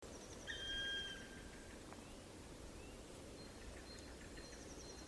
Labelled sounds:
Black Woodpecker (Dryocopus martius)
- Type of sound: song
- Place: Heiligenberg (Heidelberg), Karlsruhe, Baden-Württemberg, Germany
- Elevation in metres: 440
- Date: 2019-02-25 10:48